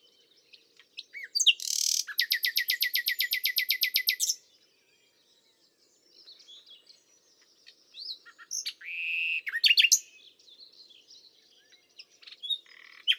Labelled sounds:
Common Nightingale (Luscinia megarhynchos)
- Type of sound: song
- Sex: male
- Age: adult
- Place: Wrabness Nature reserve, Essex, England, United Kingdom
- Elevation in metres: 0
- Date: 2022-04-29 06:00
- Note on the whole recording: The bird was in a small tree adjacent to an area of scrub and a river